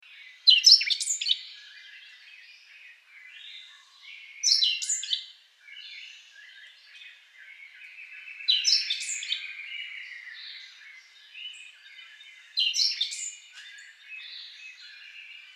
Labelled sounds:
Orange-billed Nightingale-Thrush (Catharus aurantiirostris)
- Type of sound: song
- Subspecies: clarus
- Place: Reserva Ecológica Sierra de San Juan--La Noria, Nayarit, Mexico
- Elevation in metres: 1300
- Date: 2019-04-26 06:23